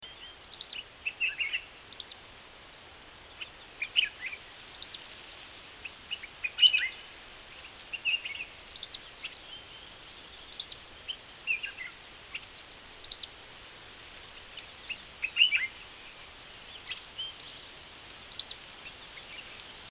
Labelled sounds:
Böhm's Bee-eater (Merops boehmi)
- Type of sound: call
- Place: Mwekera Dam, Copperbelt Province, Zambia
- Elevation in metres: 1200
- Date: 2023-09-10